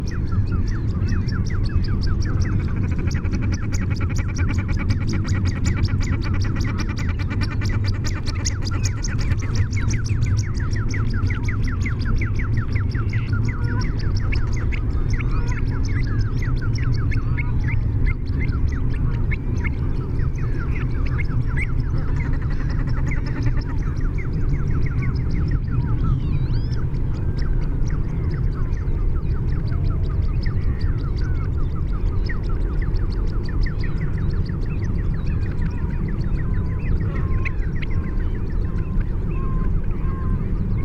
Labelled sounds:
Common Shelduck (Tadorna tadorna)
- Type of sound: call
- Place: Suffolk Coastal District (near Gedgrave), Suffolk, England, United Kingdom
- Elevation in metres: 0
- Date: 2000-04-25